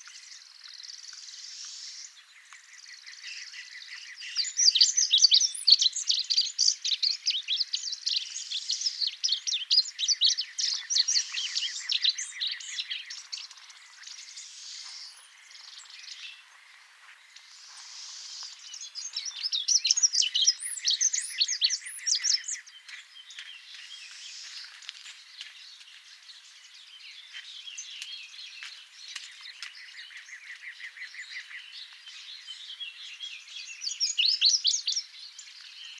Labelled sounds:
Lazuli Bunting (Passerina amoena)
- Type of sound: song
- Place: Portal, Arizona, United States
- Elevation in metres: 1400
- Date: 2015-04-27 07:37
- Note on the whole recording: song by migrant